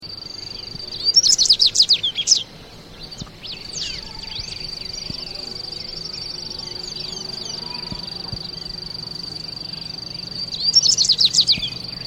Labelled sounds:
Double-collared Seedeater (Sporophila caerulescens)
- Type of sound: song
- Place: Samaipata, Santa Cruz, Bolivia
- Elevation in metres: 1630
- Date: 1992-12-27 6:30